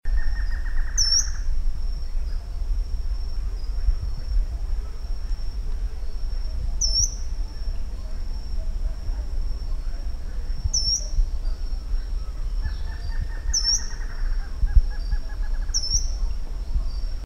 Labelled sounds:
Ochre-lored Flatbill (Tolmomyias flaviventris)
- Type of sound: song
- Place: Belo Oriente, Belo Oriente, Minas Gerais, Brazil
- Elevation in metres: 260
- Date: 2015-06-26 16:00